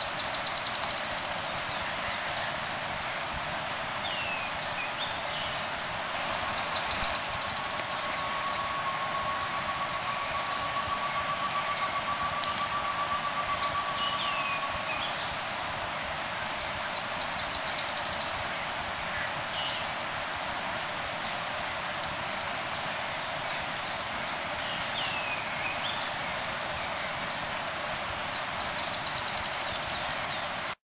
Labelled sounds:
Ochre-collared Piculet (Picumnus temminckii)
- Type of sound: song